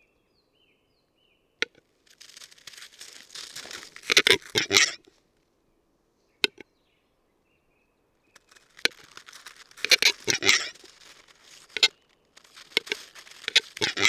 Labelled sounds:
Western Capercaillie (Tetrao urogallus)
- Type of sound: song